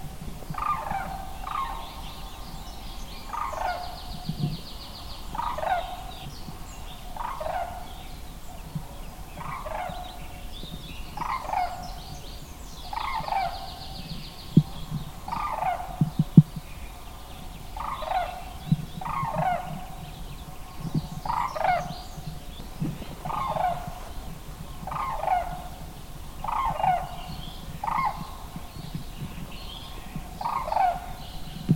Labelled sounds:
White-naped Crane (Antigone vipio)
- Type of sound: call
- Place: Batshireet, Khentii, Mongolia
- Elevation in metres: 1200
- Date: 2016-06-13 05:30